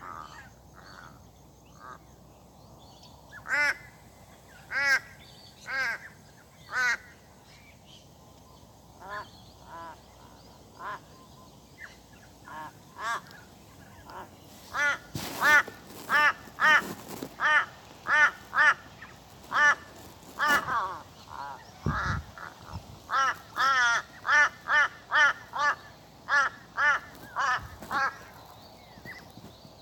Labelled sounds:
Torresian Crow (Corvus orru)